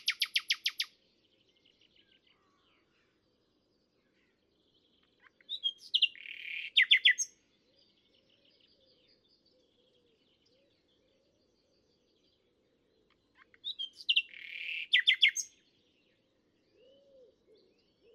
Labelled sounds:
Common Nightingale (Luscinia megarhynchos)
- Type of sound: song